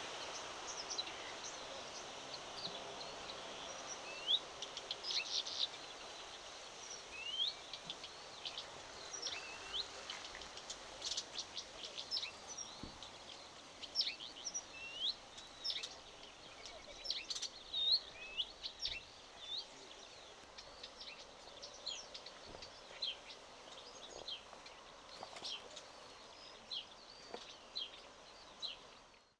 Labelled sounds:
Blyth's Reed Warbler (Acrocephalus dumetorum)
- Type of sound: song